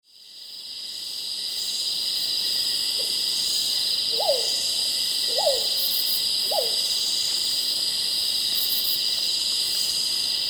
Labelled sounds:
Mottled Owl (Strix virgata)
- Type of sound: song
- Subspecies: centralis
- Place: Cusuco National Park, Honduras
- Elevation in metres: 1396
- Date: 2015-07-06 21:05
- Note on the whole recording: Calling at 0:03, 0:31, 1:47